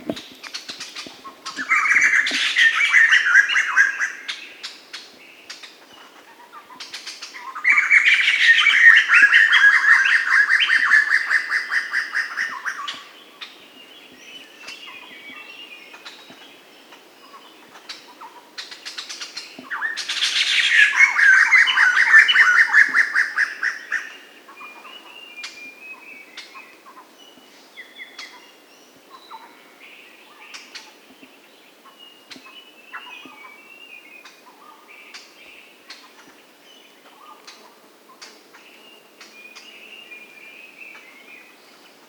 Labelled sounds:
Black-hooded Laughingthrush (Garrulax milleti)
- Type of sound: song
- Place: Măng Đen, Kon Plông, Kon Tum, Vietnam
- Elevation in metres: 1100
- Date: 2023-03-16 09:19